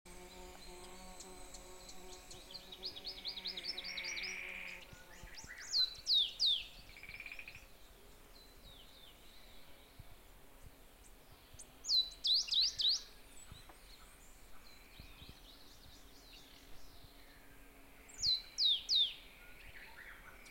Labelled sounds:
Black-fronted Brushfinch (Atlapetes nigrifrons)